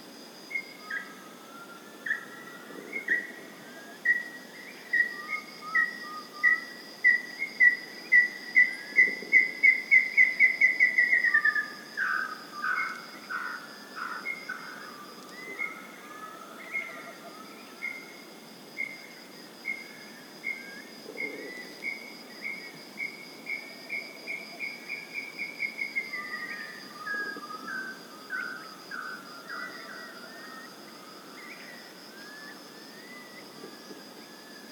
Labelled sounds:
Small-billed Tinamou (Crypturellus parvirostris)
- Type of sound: song